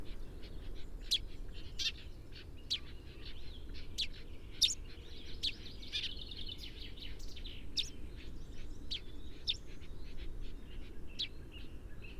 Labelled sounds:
Eurasian Tree Sparrow (Passer montanus)
- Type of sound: call
- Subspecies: montanus
- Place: Ryedale District, (near West Lutton), North Yorkshire, England, United Kingdom
- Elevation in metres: 100
- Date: 2019-04-08 07:39